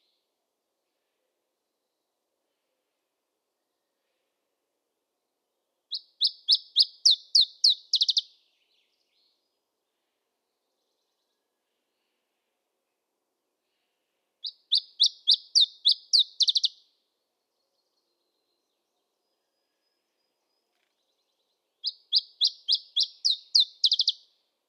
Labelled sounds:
Iberian Chiffchaff (Phylloscopus ibericus)
- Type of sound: song